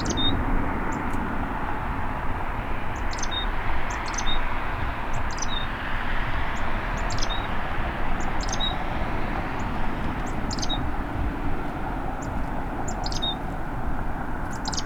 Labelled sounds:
Black-capped Chickadee (Poecile atricapillus)